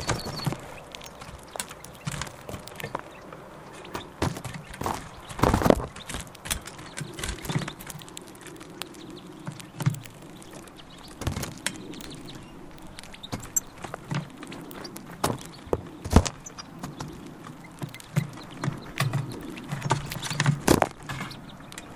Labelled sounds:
European Goldfinch (Carduelis carduelis)